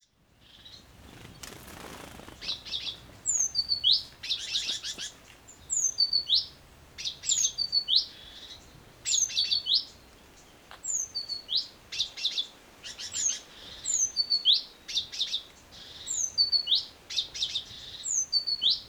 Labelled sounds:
Great Tit (Parus major)
- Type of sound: call
- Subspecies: excelsus
- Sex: female, male
- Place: Ain Soltane, Ghardimaou, Gouvernorat de Jendouba, Tunisia
- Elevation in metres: 1000
- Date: 2015-05-15 09:30
- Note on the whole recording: Territorial conflict between two pairs